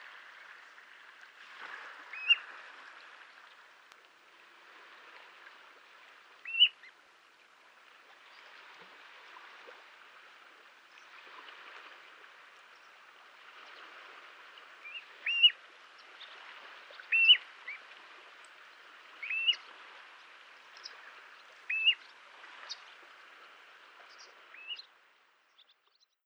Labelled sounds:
Common Ringed Plover (Charadrius hiaticula)
- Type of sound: call